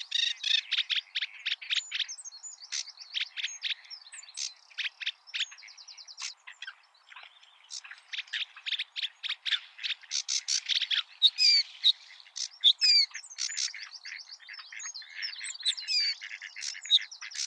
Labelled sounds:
Sedge Warbler (Acrocephalus schoenobaenus)
- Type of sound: song